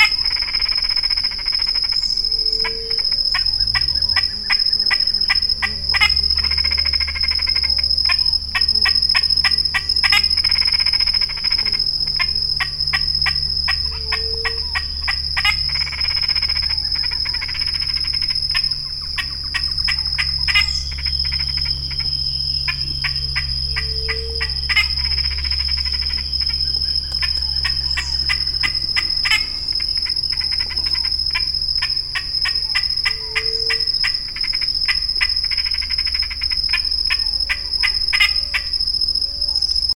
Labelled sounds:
Henna-capped Foliage-gleaner (Clibanornis rectirostris)
- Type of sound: song